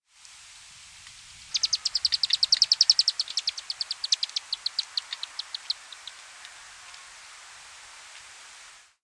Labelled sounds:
Tawny Tit-Spinetail (Sylviorthorhynchus yanacensis)
- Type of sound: song
- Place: Abra Malaga area, Cuzco, Peru
- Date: 2009-08-02 09:00
- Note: ID certainty 100%. (Archiv. tape 547 side A track 180 seq. A)